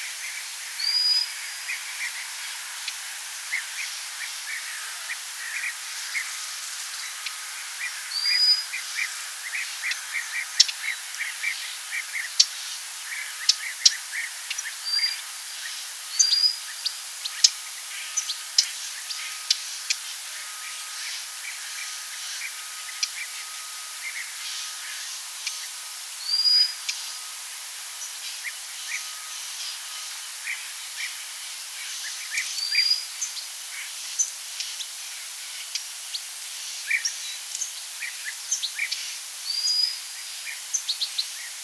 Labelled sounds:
Common Sandpiper (Actitis hypoleucos)
- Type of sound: alarm call
- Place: Mičevec, Općina Velika Gorica, Zagreb County, Croatia
- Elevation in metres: 100
- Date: 2022-07-13 20:34